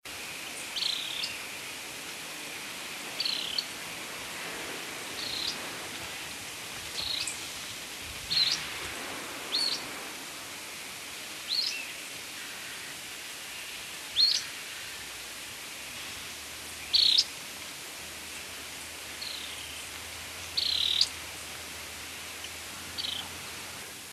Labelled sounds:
Tufted Tit-Tyrant (Anairetes parulus)
- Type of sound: call
- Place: Piedra Azul Alto, Puerto Montt, Llanquihue, Los Lagos, Chile
- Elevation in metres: 100
- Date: 2020-02-27 15:10